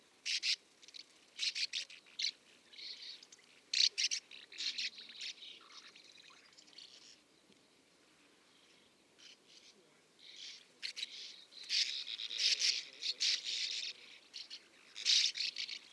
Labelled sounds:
Pale Martin (Riparia diluta)
- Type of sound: alarm call, call, flight call, song
- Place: Kabansk, Kabansky District, Buryatiya Republits, Russian Federation
- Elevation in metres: 460
- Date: 2019-06-21 05:00